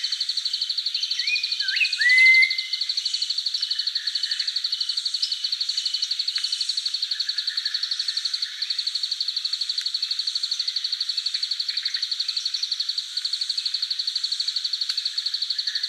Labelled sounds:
Tanzanian Illadopsis (Illadopsis distans)